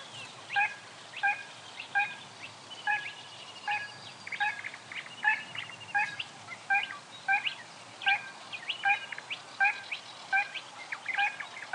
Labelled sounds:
Little Crake (Zapornia parva)
- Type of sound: song